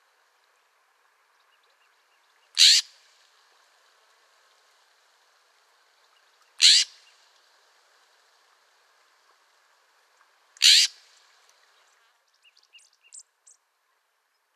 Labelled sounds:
California Scrub Jay (Aphelocoma californica)
- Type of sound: call